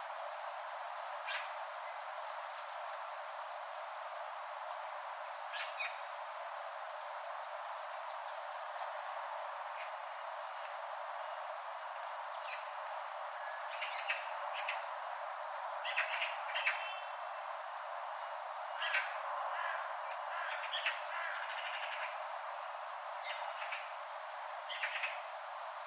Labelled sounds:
Eurasian Magpie (Pica pica)
- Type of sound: call